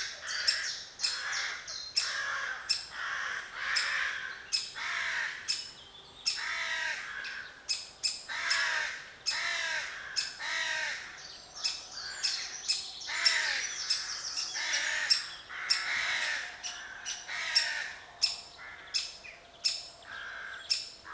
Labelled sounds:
Great Spotted Woodpecker (Dendrocopos major)